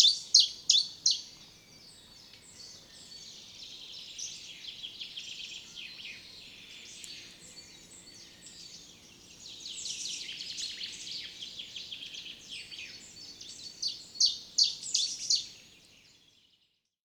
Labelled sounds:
Common Chiffchaff (Phylloscopus collybita)
- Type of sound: song